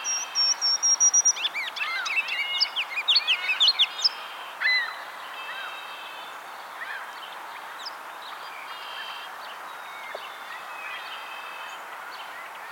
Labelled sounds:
Ruby-crowned Kinglet (Corthylio calendula)
- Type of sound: song